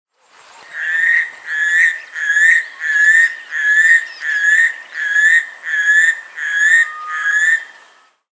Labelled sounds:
Grey-headed Bushshrike (Malaconotus blanchoti)
- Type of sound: song
- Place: Kerio Valley, Kenya
- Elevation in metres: 1125
- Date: 2012-03-01 17:30